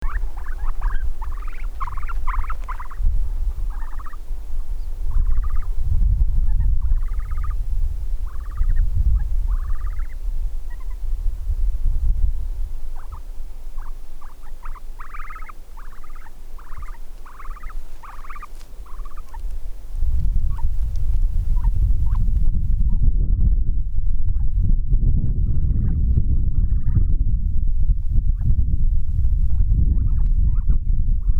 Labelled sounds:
Rufous-bellied Seedsnipe (Attagis gayi)
- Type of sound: call
- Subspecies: latreillii
- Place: Napo: antennas above Papallacta Pass, Ecuador
- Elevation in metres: 4100
- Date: 2021-06-27 08:54